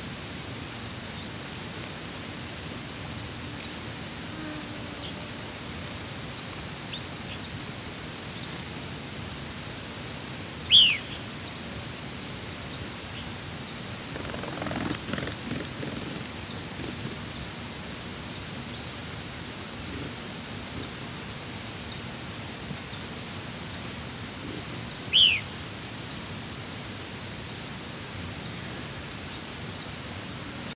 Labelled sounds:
Sierran Elaenia (Elaenia pallatangae)
- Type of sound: call